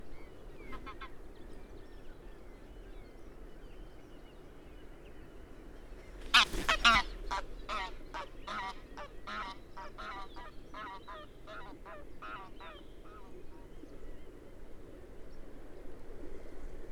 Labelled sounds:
Greylag Goose (Anser anser)
- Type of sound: flight call
- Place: Dervaig, Argyll and Bute, United Kingdom
- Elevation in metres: 0
- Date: 2015-04-15 06:43